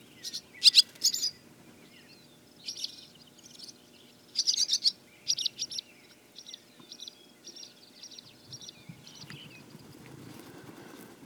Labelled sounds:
Barn Swallow (Hirundo rustica)